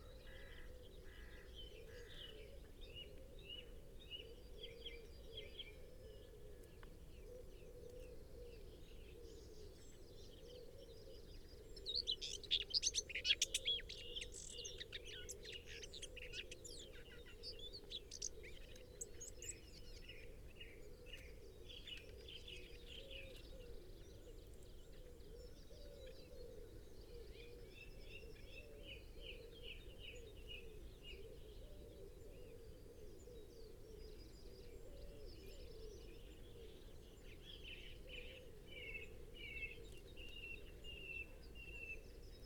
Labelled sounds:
Common Whitethroat (Curruca communis)
- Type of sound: song